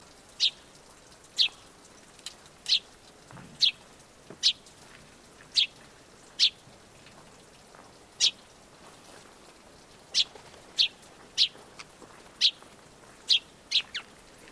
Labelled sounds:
Eurasian Tree Sparrow (Passer montanus)
- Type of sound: call
- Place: Bulgan, Ömnögovi, Mongolia
- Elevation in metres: 1400
- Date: 2017-05-22 06:00